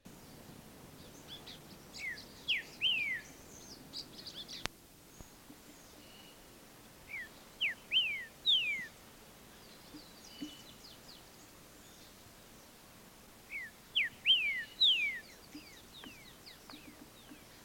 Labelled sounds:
Streaked Saltator (Saltator striatipectus)
- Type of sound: song
- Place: Caldas, Norcasia, Corregimiento de Norcasia-La Acacia-Campamento Miel 1, Colombia
- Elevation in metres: 571
- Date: 1994-03-16